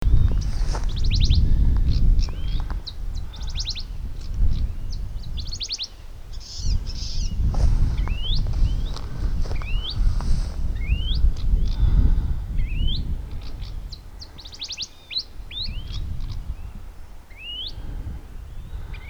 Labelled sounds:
Wailing Cisticola (Cisticola lais)
- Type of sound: call
- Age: adult
- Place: Bo-Rhebokvlei, Haernersburg, Limpopo, South Africa
- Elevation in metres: 1600
- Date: 2021-02-25 11:00